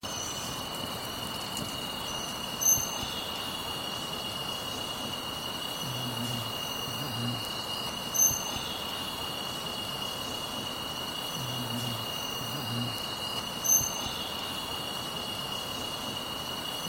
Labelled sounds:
Blue-banded Kingfisher (Alcedo euryzona)
- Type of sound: call
- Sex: male
- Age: adult
- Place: Sungai Congkak, Selangor, Malaysia
- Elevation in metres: 150
- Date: 2022-08-18 07:00